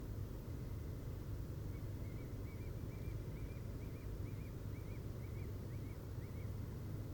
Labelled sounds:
Eurasian Stone-curlew (Burhinus oedicnemus)
- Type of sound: nocturnal flight call
- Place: Saint-Junien, Haute-Vienne, Nouvelle-Aquitaine, France
- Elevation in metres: 220
- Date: 2021-08-07 01:26
- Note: Thanks for you help. Maybe a Burhinus oedicnemus